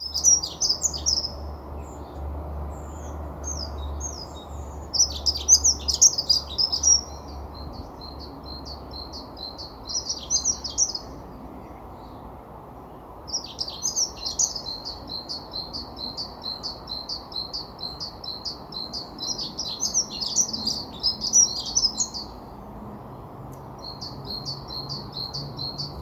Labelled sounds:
Dunnock (Prunella modularis)
- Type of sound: song
- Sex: male
- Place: Arrondissement Antwerpen (near Antwerpen), Antwerpen, Vlaams Gewest, Belgium
- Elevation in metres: 10
- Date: 2021-02-20